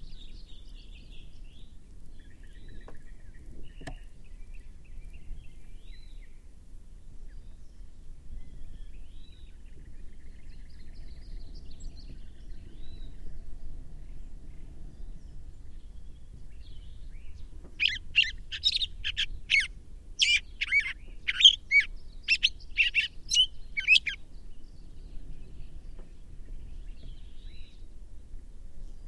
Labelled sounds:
Curve-billed Thrasher (Toxostoma curvirostre)